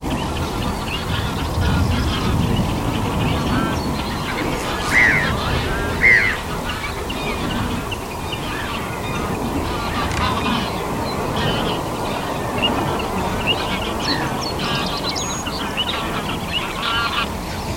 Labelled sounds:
Little Ringed Plover (Charadrius dubius)
- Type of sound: call
- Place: Angarnsjöängen, Vallentuna, Stockholm County, Sweden
- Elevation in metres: 20
- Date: 2019-05-11 13:06